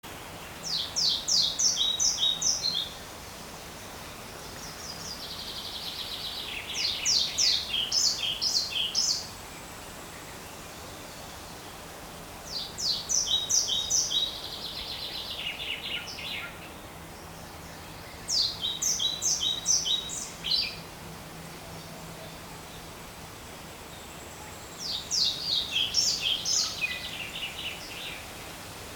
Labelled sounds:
European Pied Flycatcher (Ficedula hypoleuca)
- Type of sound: song
- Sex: male
- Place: Cheboksary, gorod Cheboksary, Chuvashskaya Respublika, Russian Federation
- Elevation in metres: 70
- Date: 2014-05-24 09:30